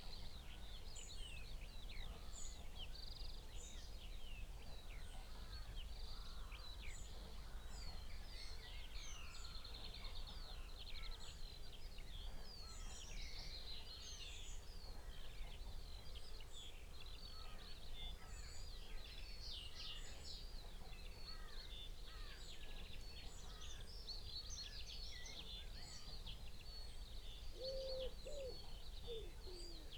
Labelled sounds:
Willow Warbler (Phylloscopus trochilus)